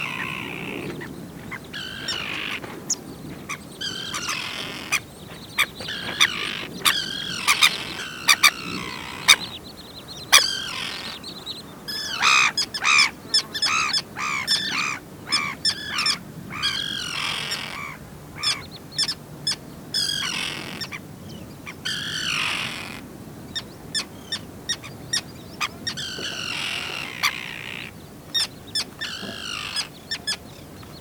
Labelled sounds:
Common Tern (Sterna hirundo)
- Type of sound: call